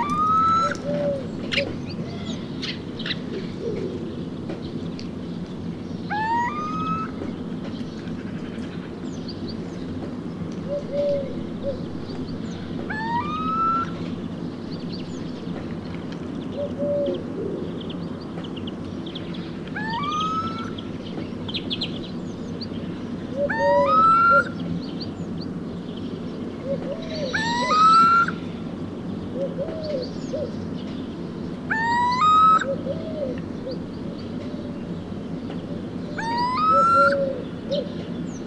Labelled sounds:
Little Owl (Athene noctua)
- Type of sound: song